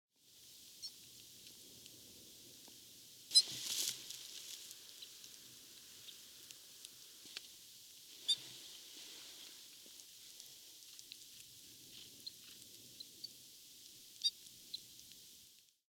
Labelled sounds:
Red-backed Sierra Finch (Idiopsar dorsalis)
- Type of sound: call
- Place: Mountains east of Yavi, Jujuy, Argentina
- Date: 2013-10-17 10:00